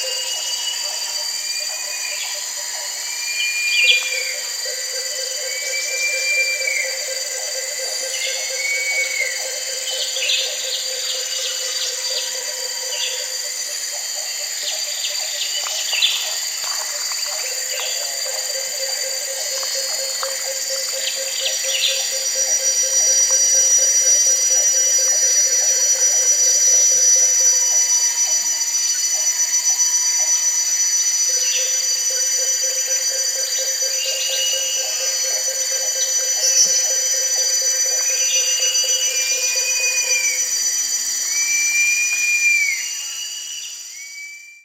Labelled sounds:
Red-crowned Barbet (Psilopogon rafflesii)
- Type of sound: song